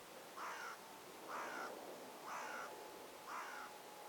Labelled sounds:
Carrion Crow (Corvus corone)
- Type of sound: flight call
- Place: London Borough of Barnet (near London), Greater London, England, United Kingdom
- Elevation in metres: 80
- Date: 2021-12-18 16:22
- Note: Slight high pass filter added to reduce background noise